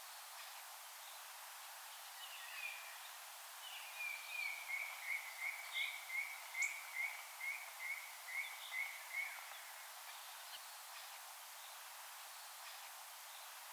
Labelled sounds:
Song Thrush (Turdus philomelos)
- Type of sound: song
- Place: Gmina Krasiczyn (near Olszany), przemyski, Województwo podkarpackie, Poland
- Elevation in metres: 260
- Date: 2019-06-01 10:30
- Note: In a sector of meadows and forests. No idea. Thank you for your suggestions. ID by Hannu Varkki, Piotr Szczypinski, Beatrix Saadi-Varchmin